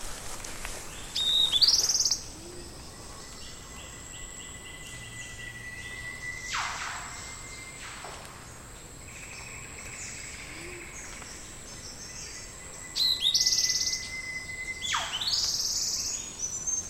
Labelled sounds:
Yellow-breasted Boatbill (Machaerirhynchus flaviventer)
- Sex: male
- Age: adult
- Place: Lake Eacham, Tablelands Regional, Queensland, Australia
- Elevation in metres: 750
- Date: 2020-02-28 08:00
- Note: No modification. Edge of Chambers Wildlife Refuge forest